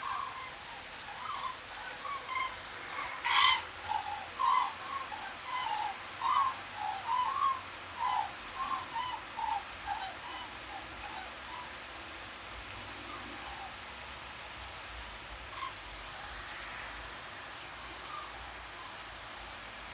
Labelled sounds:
Common Crane (Grus grus)
- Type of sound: flight call